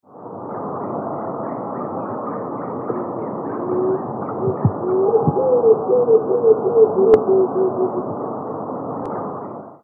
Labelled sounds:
Eastern Bronze-naped Pigeon (Columba delegorguei)
- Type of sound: song
- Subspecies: sharpei
- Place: Kirendich Forest, Tugen Hills, Kenya
- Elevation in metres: 2050
- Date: 2014-11-09 09:15